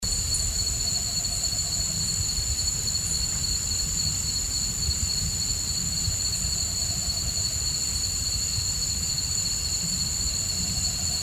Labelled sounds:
Tropical Screech Owl (Megascops choliba)
- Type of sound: song
- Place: Misiones: Parque Provincial Puerto Peninsula (3), Argentina
- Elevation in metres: 171
- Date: 2019-01-18 20:33
- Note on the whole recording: After playback of Megascops sanctaecatarinae